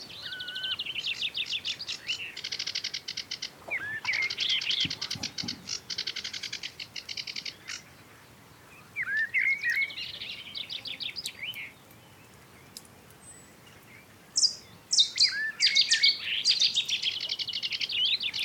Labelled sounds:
Sedge Warbler (Acrocephalus schoenobaenus)
- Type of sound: song
- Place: Arrondissement de Montmorillon (near Saulgé), Vienne, Nouvelle-Aquitaine, France
- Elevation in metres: 130
- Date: 2021-04-22 11:00
- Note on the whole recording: Bank of a pond with reed bed